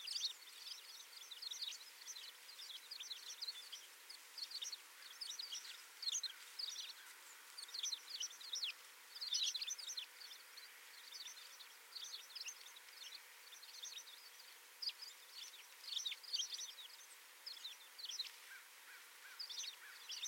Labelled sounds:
American Tree Sparrow (Spizelloides arborea)